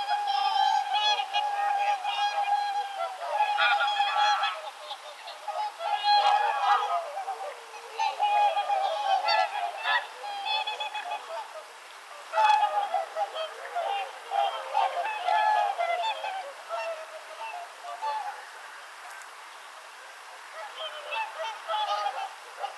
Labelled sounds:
Whooper Swan (Cygnus cygnus)